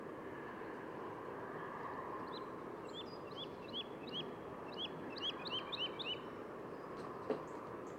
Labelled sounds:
Woodlark (Lullula arborea)
- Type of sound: subsong
- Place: Arrondissement de Dole (near Champagne-sur-Loue), Jura, Bourgogne-Franche-Comté, France
- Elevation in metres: 280
- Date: 2021-10-05 11:00